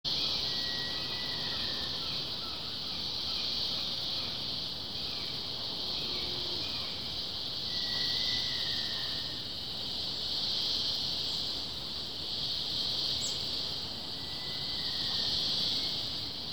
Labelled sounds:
Little Tinamou (Crypturellus soui)
- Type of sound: call
- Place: Finca Cashapa (Sector Las Urupas), Rio Amarillo, Santa Rita, Copan, Honduras
- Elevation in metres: 800
- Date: 2015-08-02 07:00